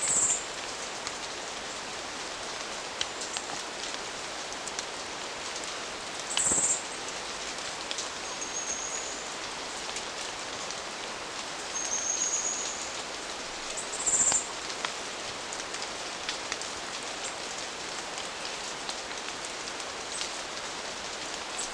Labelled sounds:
White-throated Oxylabes (Oxylabes madagascariensis)
- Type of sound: call